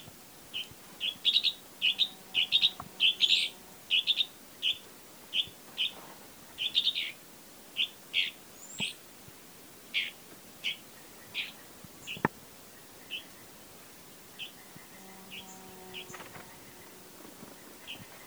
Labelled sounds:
Russet-crowned Warbler (Myiothlypis coronata)